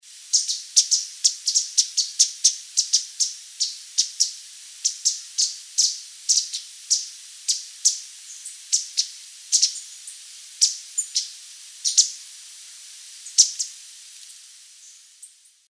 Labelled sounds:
Buff-throated Warbling Finch (Microspingus lateralis)
- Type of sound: call
- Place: Itatiaia National Park. Agulhas Negras road, Brazil
- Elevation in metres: 1900
- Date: 1997-06-19 08:20
- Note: High altitude montane forest. This is Call A in our DVD-ROM 'Birds of Brazil'